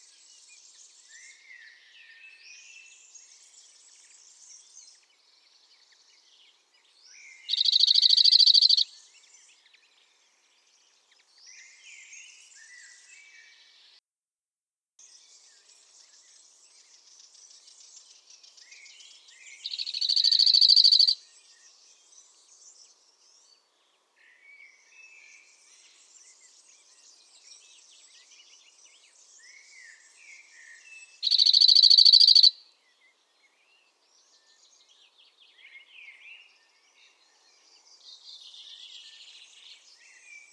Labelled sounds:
Cirl Bunting (Emberiza cirlus)
- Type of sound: song